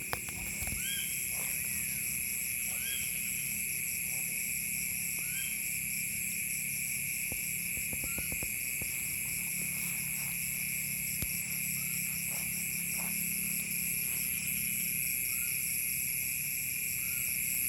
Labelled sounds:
Simeulue Scops Owl (Otus umbra)
- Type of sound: call
- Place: Simeulue Timur, Kabupaten Simeulue, Aceh, Indonesia
- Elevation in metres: 40
- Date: 2015-08-27 19:09